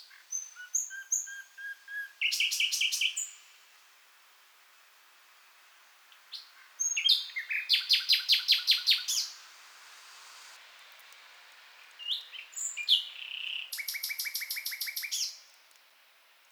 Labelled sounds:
Common Nightingale (Luscinia megarhynchos)
- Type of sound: song